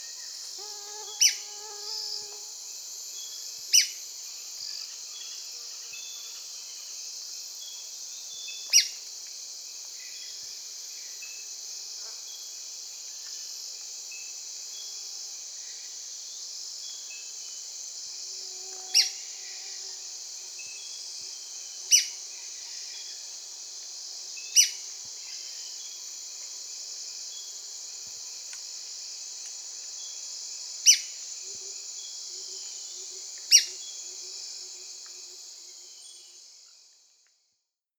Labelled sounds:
White-crested Spadebill (Platyrinchus platyrhynchos)
- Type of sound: call
- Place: Reserva Natural Palmarí, Rio Javarí, AM, Brazil
- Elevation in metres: 80
- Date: 2020-10-23 07:00